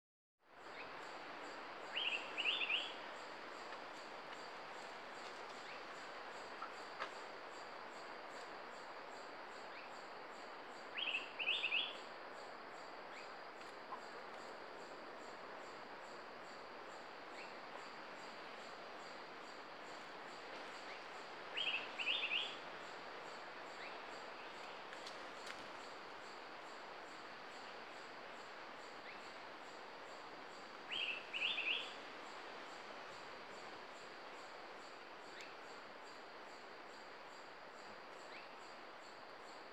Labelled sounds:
Araripe Manakin (Antilophia bokermanni)
- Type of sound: song
- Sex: male
- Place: Fontes do Sítio Melo, Crato, Ceará, Brazil
- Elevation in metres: 750
- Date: 2018-11-21 12:30